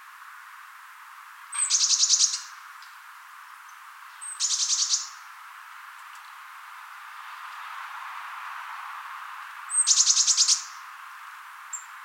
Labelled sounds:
Eurasian Blue Tit (Cyanistes caeruleus)
- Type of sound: call